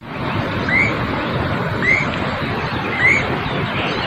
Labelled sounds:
Levaillant's Cuckoo (Clamator levaillantii)
- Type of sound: call
- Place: Mandegee farm, oloitoktok, Kenya
- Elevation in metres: 1500
- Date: 2020-01-11 15:24